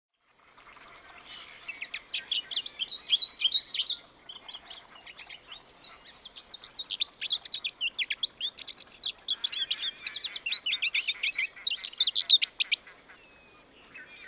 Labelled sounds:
American Goldfinch (Spinus tristis)
- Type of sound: song
- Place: Otay Lakes, San Diego Co., California, United States
- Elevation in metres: 140
- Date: 2018-02-10 07:06